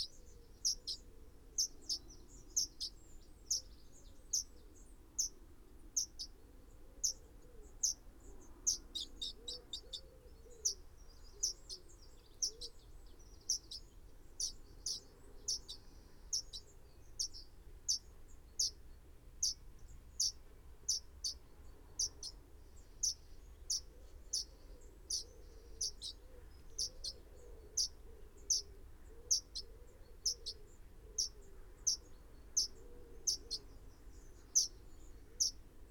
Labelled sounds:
Yellowhammer (Emberiza citrinella)
- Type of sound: call